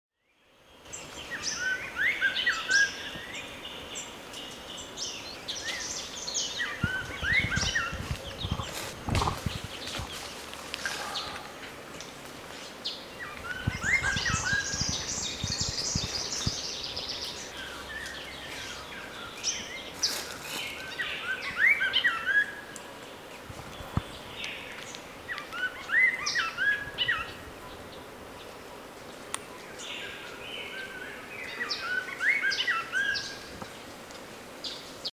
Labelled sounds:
African Hill Babbler (Sylvia abyssinica)
- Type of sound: song
- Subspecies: abyssinica
- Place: Katimok Forest, Tugen Hills, Kenya
- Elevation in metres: 2300
- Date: 2014-11-08 10:30